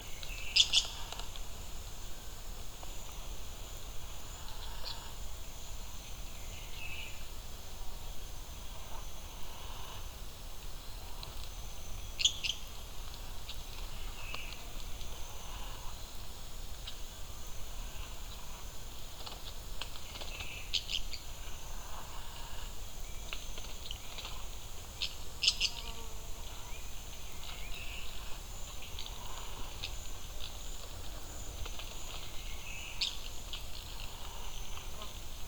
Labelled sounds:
Golden-winged Parakeet (Brotogeris chrysoptera)